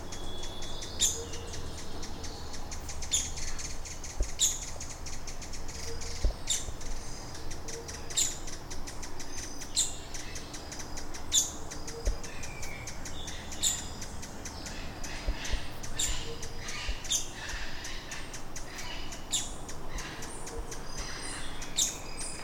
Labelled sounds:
Scaly-throated Foliage-gleaner (Anabacerthia variegaticeps)
- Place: Milpe Bird Sanctuary MCF., Ecuador
- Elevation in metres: 1200
- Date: 2022-08-03 09:30